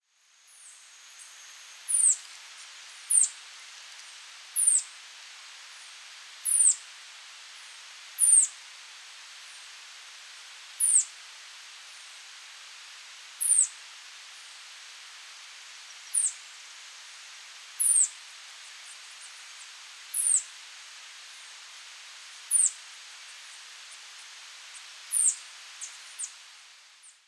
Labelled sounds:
Golden Tanager (Tangara arthus)
- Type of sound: song
- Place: Antioquia, Municipio de Yarumal, Vereda Corcovado, carretera entre el Alto de Ventanas y el Cedro, Finca Villa Nueva., Colombia
- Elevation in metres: 2100
- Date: 2013-05-24 12:25
- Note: Borde de bosque.Reference:OHMYA _0538